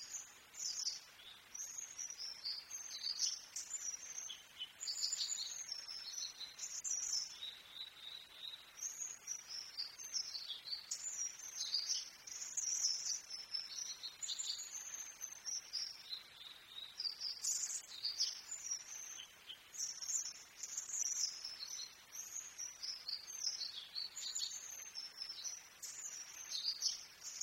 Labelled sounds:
Rufous-browed Flycatcher (Anthipes solitaris)